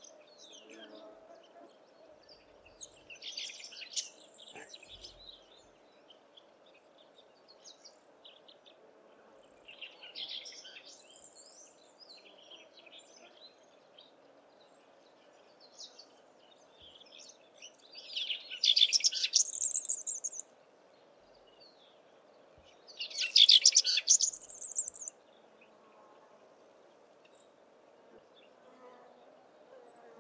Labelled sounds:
Lark-like Bunting (Emberiza impetuani)
- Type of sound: song